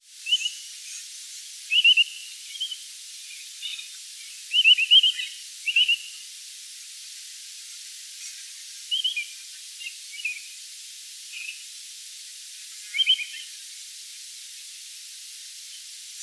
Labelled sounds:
Terek Sandpiper (Xenus cinereus)
- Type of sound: flight call
- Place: Hu Lun Bei Er Shi, Nei Meng Gu Zi Zhi Qu, China
- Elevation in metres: 600
- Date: 2023-07-19 17:39
- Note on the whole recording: denoised version of XC821507. birds calling from the edge of a muddy pound, combination of three parts of one complete recording